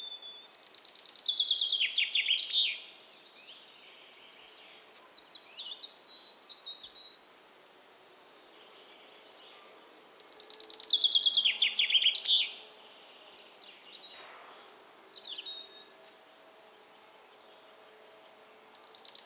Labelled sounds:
Common Chaffinch (Fringilla coelebs)
- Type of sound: song